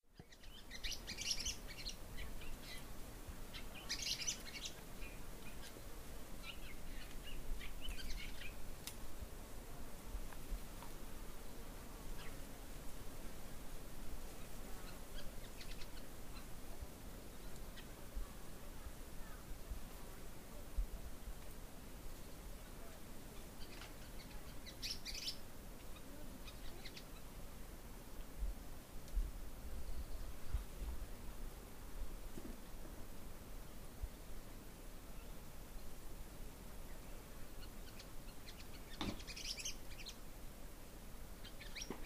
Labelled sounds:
African Paradise Flycatcher (Terpsiphone viridis)
- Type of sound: call, song
- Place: Ayn Hamran, Dhofar, Oman
- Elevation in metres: 90
- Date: 2014-12-05 11:00
- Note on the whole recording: Adult male - but lacking streamers, calling / subsonging from low perches in dense mesquite. Different individual from XC205891